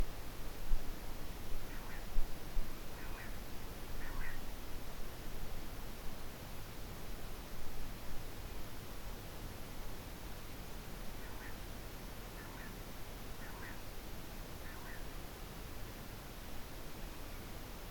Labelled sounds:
Common Quail (Coturnix coturnix)
- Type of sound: flight call
- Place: Tjele, Viborg Municipality, Central Denmark Region, Denmark
- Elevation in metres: 16
- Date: 2021-06-16 00:30